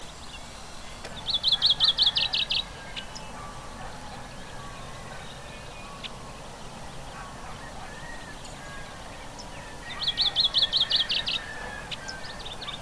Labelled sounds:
Black-polled Yellowthroat (Geothlypis speciosa)
- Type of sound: song
- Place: Almoloya marshes, México, Mexico
- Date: 2003-04-19 10:00
- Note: ID certainty 100%. (Archiv. tape 169 side B track 35 seq. A)